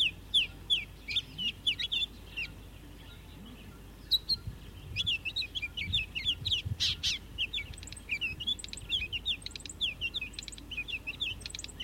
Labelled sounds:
Splendid Sunbird (Cinnyris coccinigastrus)
- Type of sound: song